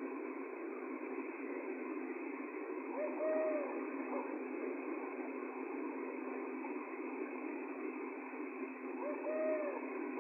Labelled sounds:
Eurasian Collared Dove (Streptopelia decaocto)